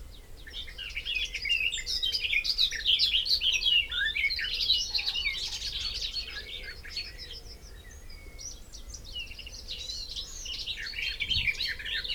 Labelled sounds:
Garden Warbler (Sylvia borin)
- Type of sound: song